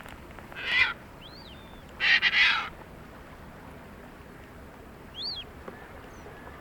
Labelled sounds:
Caspian Tern (Hydroprogne caspia)
- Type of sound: call, flight call
- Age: adult, juvenile
- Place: Ostvorpommern (near Neuenkirchen), Mecklenburg-Vorpommern, Germany
- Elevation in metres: 0
- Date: 2017-08-24 19:30